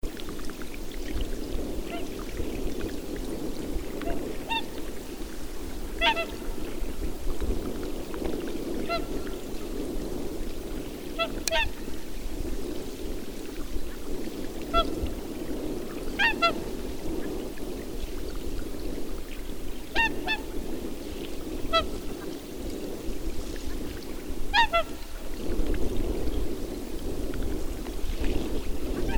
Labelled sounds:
Whooper Swan (Cygnus cygnus)
- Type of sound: call
- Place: Allaikhovsky District, Sakha Republic, Russian Federation
- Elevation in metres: 10
- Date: 2018-06-26 12:00